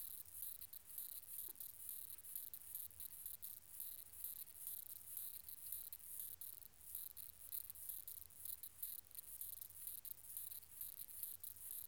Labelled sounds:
Stripe-winged Grasshopper (Stenobothrus lineatus)
- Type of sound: courtship song